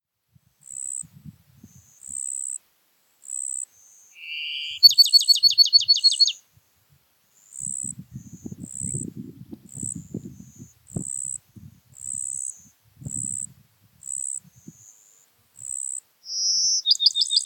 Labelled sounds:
Bachman's Sparrow (Peucaea aestivalis)
- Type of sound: song
- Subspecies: aestivalis
- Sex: male
- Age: adult
- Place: Kissimmee Prairie Preserve, Okeechobee, Florida, United States
- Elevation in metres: 20
- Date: 2022-04-26 09:12
- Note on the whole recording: Natural vocalizations of single male Bachman's Sparrow in dry prairie habitat Recorded using Motorola Edge 5G with Dolby On app; edited with Audacity: high-pass filter & noise reduction Clear skies, 28°C, light wind